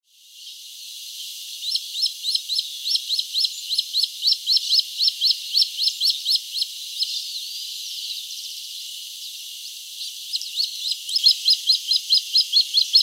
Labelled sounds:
Pied-billed Grebe (Podilymbus podiceps)
- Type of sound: song
- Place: Reserva Costanera-Buenos Aires, Argentina
- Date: 2003-01-10